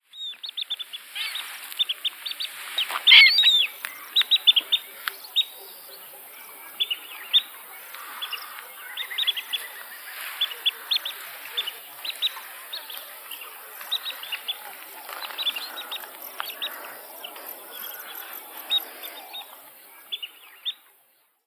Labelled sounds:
Black-winged Stilt (Himantopus himantopus)
- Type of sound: call
- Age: adult, juvenile
- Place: Nhacra, Oio, Guinea-Bissau
- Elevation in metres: 10
- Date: 2020-01-11 09:26